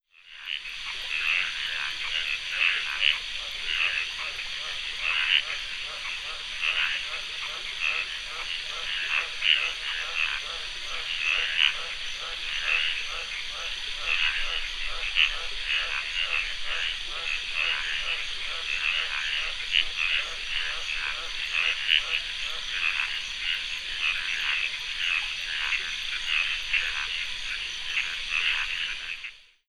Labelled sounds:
Jabiru Toadlet (Uperoleia arenicola)
- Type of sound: advertisement call
- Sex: male
- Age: adult
- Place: Kakadu, West Arnhem Region, Northern Territory, Australia
- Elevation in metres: 10
- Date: 2024-01-04 20:36
- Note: This is the Jabiru Toadlet (U. arenicola) by range, although most authorities regard the Jabiru Toadlet to be the same species as the Fat Toadlet (Uperoleia crassa)